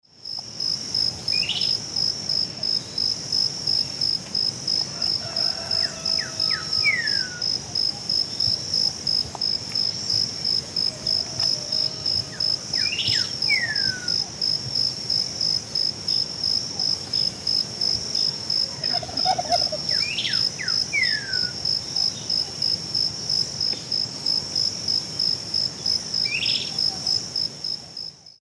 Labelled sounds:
Olive-chested Flycatcher (Myiophobus cryptoxanthus)
- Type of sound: call
- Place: Morona-Santiago: e-slope Cord. de Cutucú: Unnsuants, Ecuador
- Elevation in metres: 560
- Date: 2002-01-17 07:27